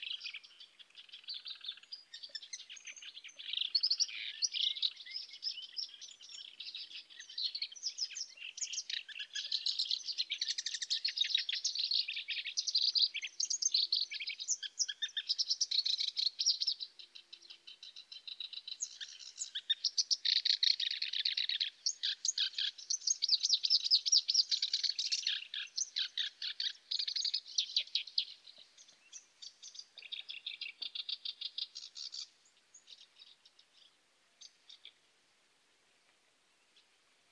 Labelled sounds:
Black-browed Reed Warbler (Acrocephalus bistrigiceps)
- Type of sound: song